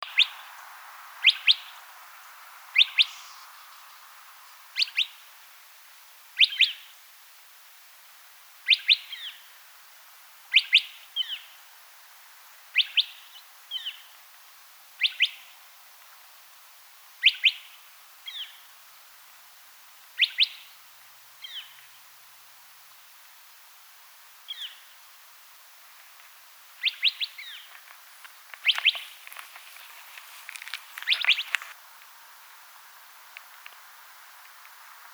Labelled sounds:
Curve-billed Thrasher (Toxostoma curvirostre)
- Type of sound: call
- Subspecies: palmeri
- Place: Paradise Valley, Maricopa County, Arizona, United States
- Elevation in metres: 400
- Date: 2017-12-11 15:30
- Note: Nice two-note phrase of Thrasher